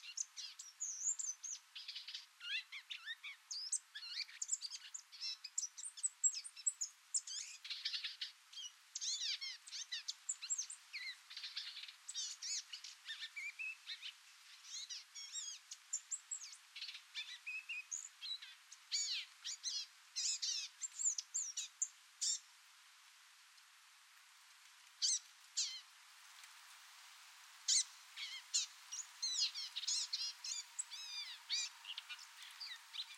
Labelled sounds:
Blue-grey Gnatcatcher (Polioptila caerulea)